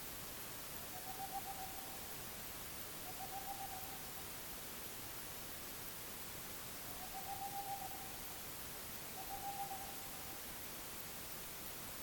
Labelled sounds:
Boreal Owl (Aegolius funereus)
- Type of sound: song